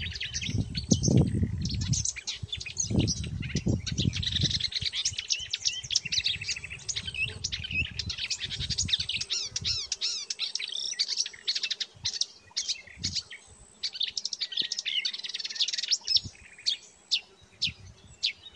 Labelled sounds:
Marsh Warbler (Acrocephalus palustris)